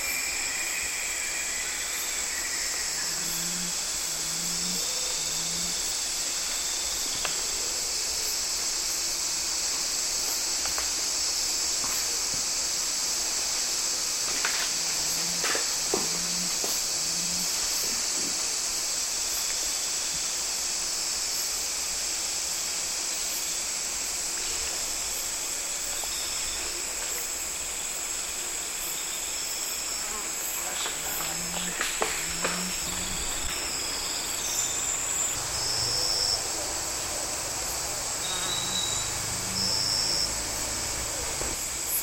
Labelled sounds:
Goliath Coucal (Centropus goliath)
- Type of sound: call, song
- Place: Weda, Central Halmahera, North Maluku, Indonesia
- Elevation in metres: 200
- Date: 2013-09-16 16:30
- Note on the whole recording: At the edge of a swamp